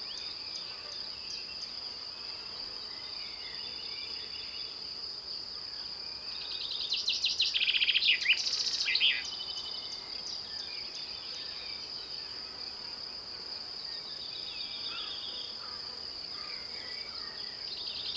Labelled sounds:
Common Chaffinch (Fringilla coelebs)
- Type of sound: song